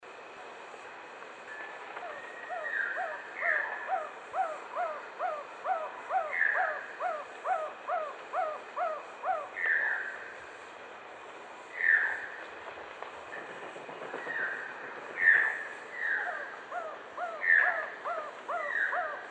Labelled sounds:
Black-tailed Trogon (Trogon melanurus)
- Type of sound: subsong
- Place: Parque Estadual Chandless, Santa Rosa do Purus, Acre, Brazil
- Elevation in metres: 250
- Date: 2008-08-06 17:35
- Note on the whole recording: DCB 629-1